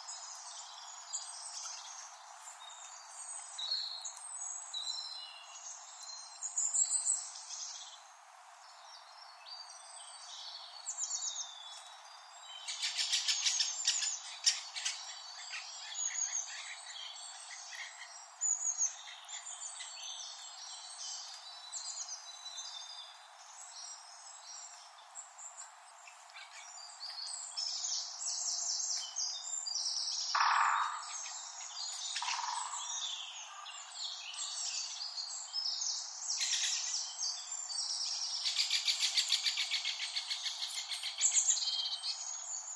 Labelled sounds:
Great Spotted Woodpecker (Dendrocopos major)